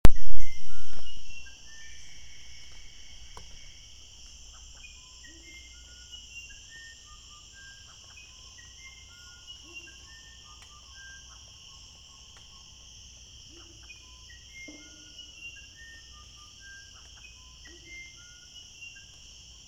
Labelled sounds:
Musician Wren (Cyphorhinus arada)
- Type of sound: song
- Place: Brazil
- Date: 2009-04-17